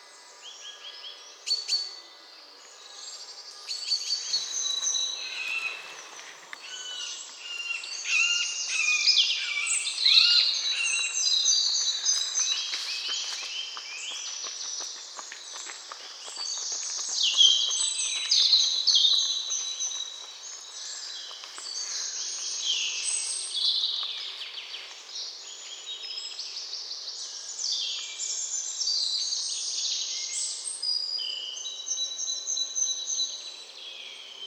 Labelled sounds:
Middle Spotted Woodpecker (Dendrocoptes medius)
- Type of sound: song